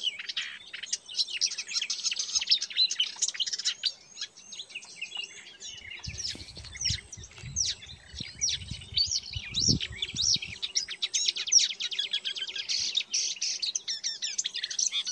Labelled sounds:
Marsh Warbler (Acrocephalus palustris)